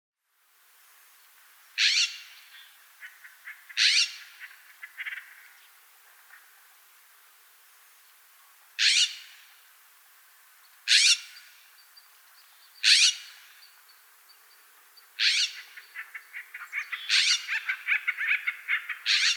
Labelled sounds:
California Scrub Jay (Aphelocoma californica)
- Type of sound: call
- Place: Pine Creek Rd off Sunrise Hwy, Cleveland National Forest. San Diego Co, California, United States
- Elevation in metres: 1600
- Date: 2012-10-30 11:07